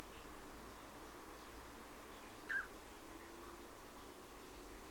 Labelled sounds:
Northern Pintail (Anas acuta)
- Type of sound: nocturnal flight call
- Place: West Ealing, Greater London, England, United Kingdom
- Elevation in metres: 40
- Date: 2021-04-30 23:25